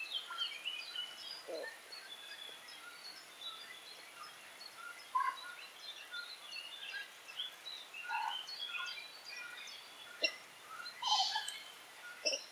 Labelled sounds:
Water Rail (Rallus aquaticus)
- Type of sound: call